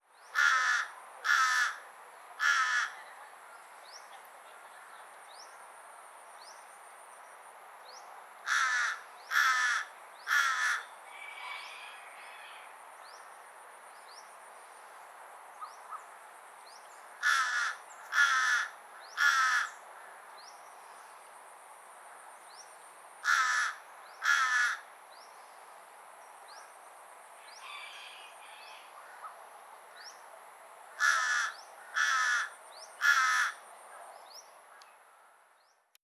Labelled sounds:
Large-billed Crow (Corvus macrorhynchos)
- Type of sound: call
- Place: Queen Sirikit Park (near Bangkok), Chatuchak, Bangkok, Thailand
- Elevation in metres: 0
- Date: 2023-11-12 08:00